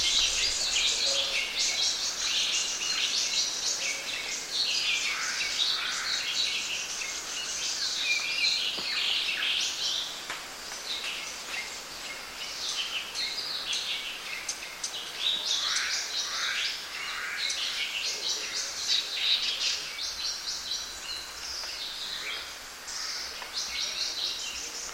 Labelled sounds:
Bronzed Drongo (Dicrurus aeneus)
- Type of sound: call
- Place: The Gap, Selangor, Malaysia
- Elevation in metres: 900
- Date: 2013-09-11 14:00
- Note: several birds chasing each other along a bamboo and forested slope